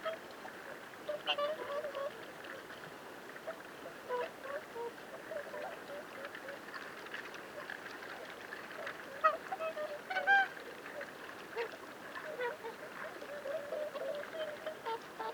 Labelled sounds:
Whooper Swan (Cygnus cygnus)
- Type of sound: call